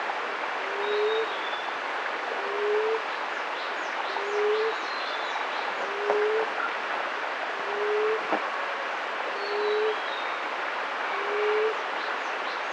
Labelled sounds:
Common Emerald Dove (Chalcophaps indica)
- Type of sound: song
- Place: Nuwara Eliya, Nuwara Eliya, Central Province, Sri Lanka
- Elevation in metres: 2000
- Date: 2007-03-14 07:00